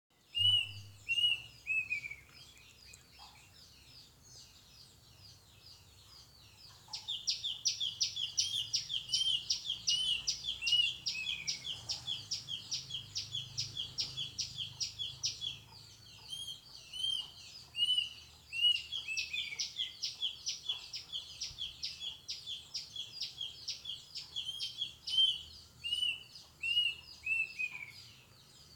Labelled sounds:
Plaintive Cuckoo (Cacomantis merulinus)
- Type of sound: call
- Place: Labansiek (near Krong Ban Lung), Banlung, Ratanakiri Province, Cambodia
- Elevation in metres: 320
- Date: 2022-04-26 13:30
- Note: Backyard birds call